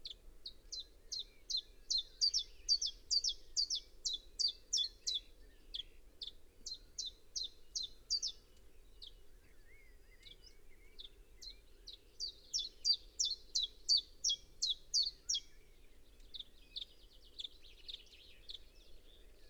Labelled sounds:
Common Chiffchaff (Phylloscopus collybita)
- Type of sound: song